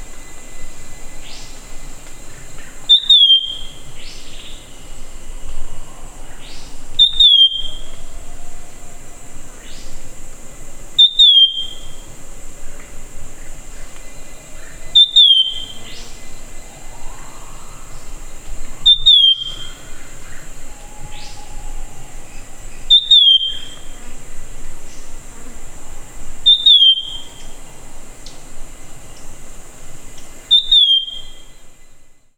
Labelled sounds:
Malayan Black-capped Babbler (Pellorneum nigrocapitatum)
- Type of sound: song